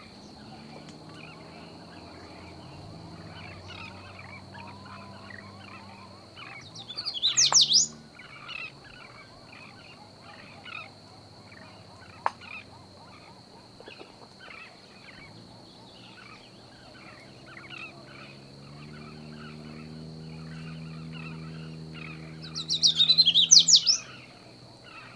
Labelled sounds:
Mangrove Warbler (Setophaga petechia)
- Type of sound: song